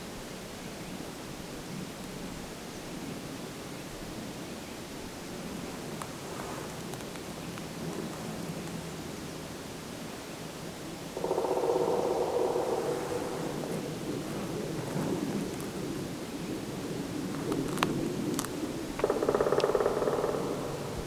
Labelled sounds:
Black Woodpecker (Dryocopus martius)